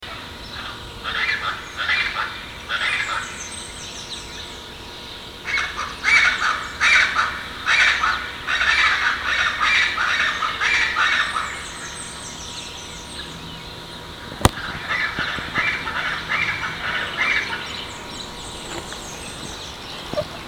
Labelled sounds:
Scaled Chachalaca (Ortalis squamata)
- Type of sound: CALL
- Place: Brusque, Bairro Santa Rita Santa Catarina, Brazil
- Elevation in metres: 20
- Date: 2010-08-29 6:23